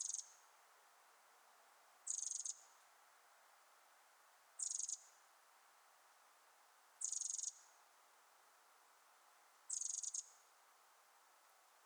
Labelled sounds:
Eurasian Wren (Troglodytes troglodytes)
- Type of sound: call